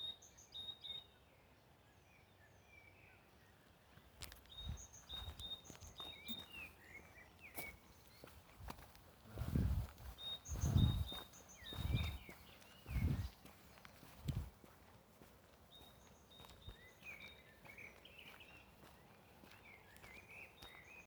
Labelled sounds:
Great Tit (Parus major)
- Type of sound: song